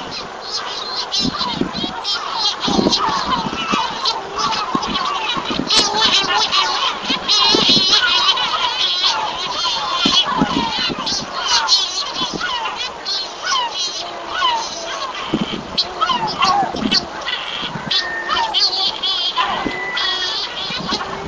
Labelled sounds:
Cory's Shearwater (Calonectris borealis)
- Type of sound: song